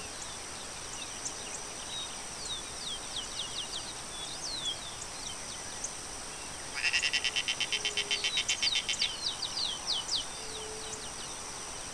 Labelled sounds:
Snail Kite (Rostrhamus sociabilis)
- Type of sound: song